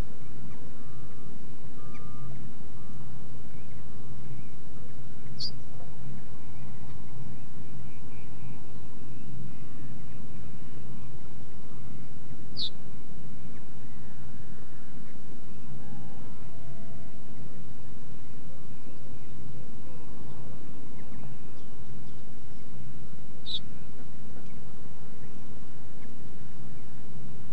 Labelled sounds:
Common Reed Bunting (Emberiza schoeniclus)